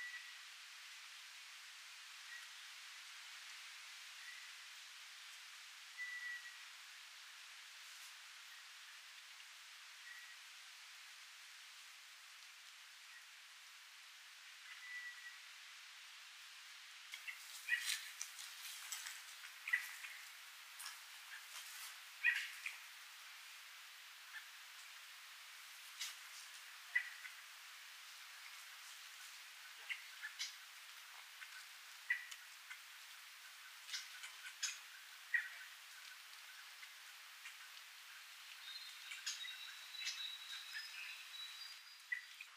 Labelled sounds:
Blue-crowned Chlorophonia (Chlorophonia occipitalis)
- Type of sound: call